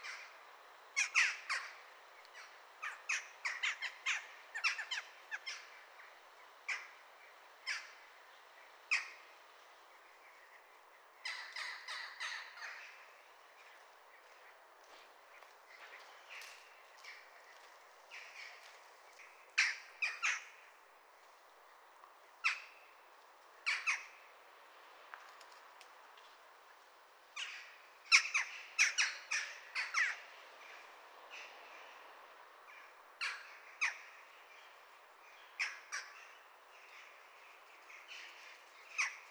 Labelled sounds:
Western Jackdaw (Coloeus monedula)
- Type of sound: call